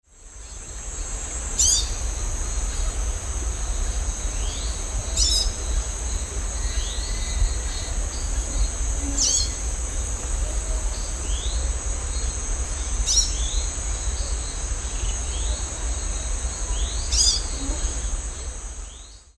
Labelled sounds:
Bay-headed Tanager (Tangara gyrola)
- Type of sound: call
- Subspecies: nupera
- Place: Esmeraldas: San Miguel, Río Cayapas, Ecuador
- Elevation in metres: 70